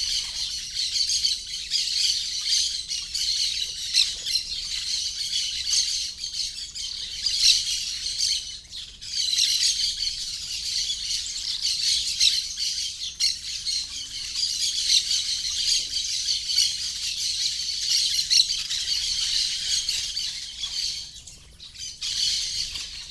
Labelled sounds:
Yellow-chevroned Parakeet (Brotogeris chiriri)
- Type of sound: song